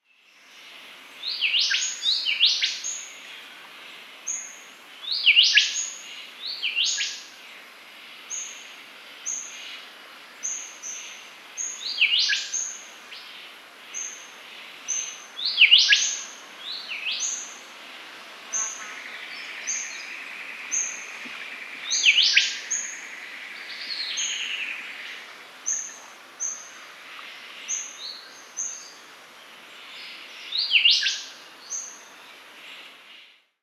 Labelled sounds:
Australian Golden Whistler (Pachycephala pectoralis)
- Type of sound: song
- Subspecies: pectoralis
- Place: Evelyn, Tablelands Regional, Queensland, Australia
- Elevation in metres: 1200
- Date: 2017-01-23 17:00